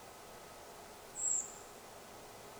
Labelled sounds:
Redwing (Turdus iliacus)
- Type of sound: nocturnal flight call
- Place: Hov, Uppsala, Uppsala län, Sweden
- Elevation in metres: 30
- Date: 2022-10-14 00:56